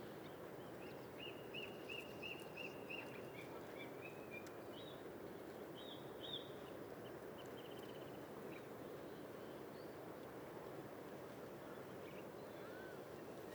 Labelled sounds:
Wrentit (Chamaea fasciata)